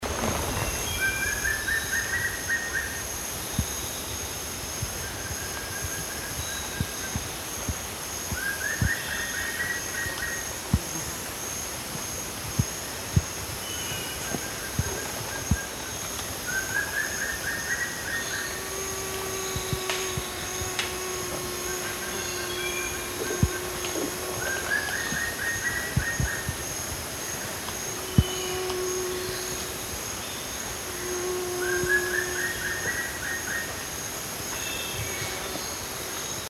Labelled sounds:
Wing-barred Piprites (Piprites chloris)
- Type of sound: song
- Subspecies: tschudii
- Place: Napo: Napo Galeras, Ecuador
- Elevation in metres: 1175
- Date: 2005-04-04 16:15